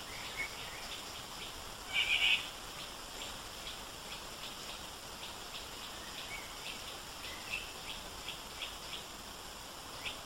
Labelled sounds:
Eurasian Golden Oriole (Oriolus oriolus)
- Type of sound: song